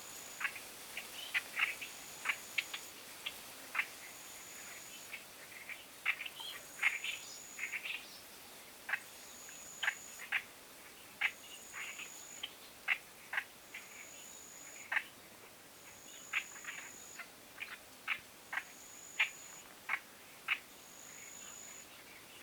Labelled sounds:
Clamorous Reed Warbler (Acrocephalus stentoreus)